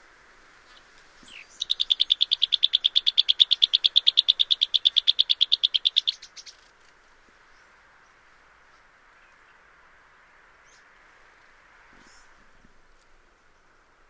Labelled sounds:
Brown-headed Honeyeater (Melithreptus brevirostris)
- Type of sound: song